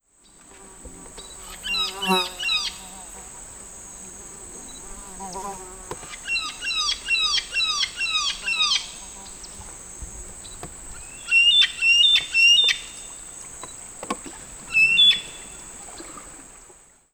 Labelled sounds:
Red-fan Parrot (Deroptyus accipitrinus)
- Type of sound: call
- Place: Kabalebo, Kabalebo, Sipaliwini, Suriname
- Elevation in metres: 100
- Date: 2023-02-22 14:00